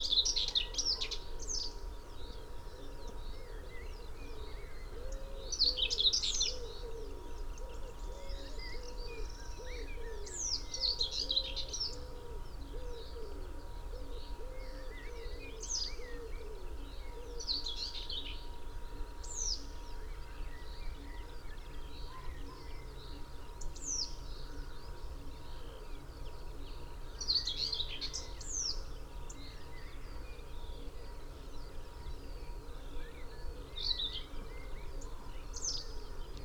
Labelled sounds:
Western Yellow Wagtail (Motacilla flava)
- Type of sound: call
- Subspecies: flavissima
- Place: Ryedale District (near Helperthorpe), North Yorkshire, England, United Kingdom
- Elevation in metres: 90
- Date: 2022-05-14 05:46